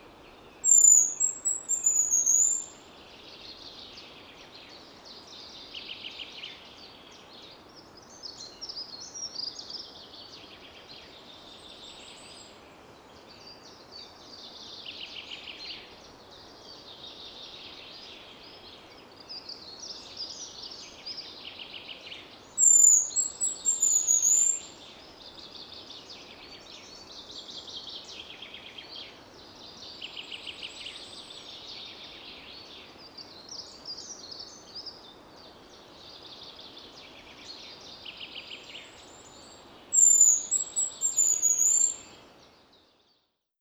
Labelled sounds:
Hazel Grouse (Tetrastes bonasia)
- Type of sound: song